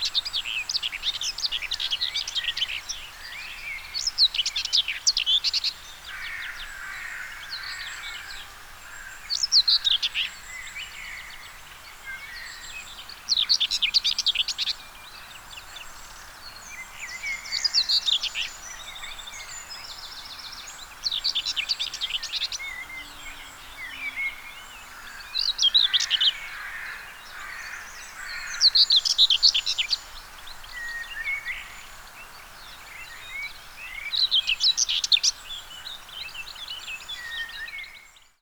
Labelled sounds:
Common Whitethroat (Curruca communis)
- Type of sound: song